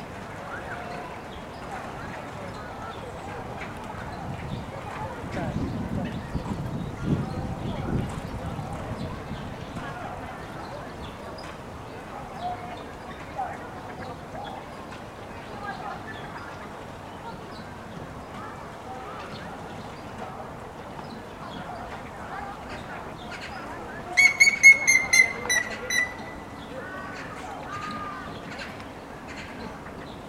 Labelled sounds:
Grey-headed Woodpecker (Picus canus)